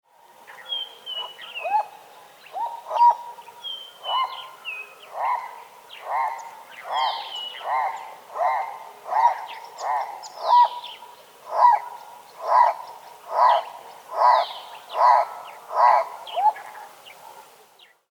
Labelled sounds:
Schalow's Turaco (Tauraco schalowi)
- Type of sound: song
- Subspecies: schalowi
- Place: Nsobe Game Camp, Copperbelt Province, Zambia
- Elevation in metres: 1300
- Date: 2020-06-27